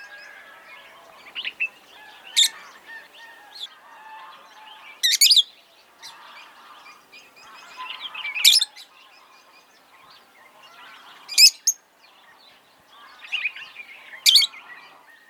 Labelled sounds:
Rosy-faced Lovebird (Agapornis roseicollis)
- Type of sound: call